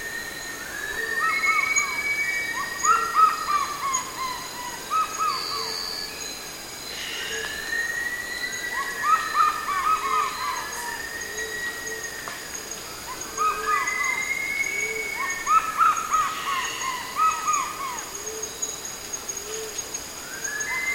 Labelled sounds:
Lilac Kingfisher (Cittura cyanotis)
- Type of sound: song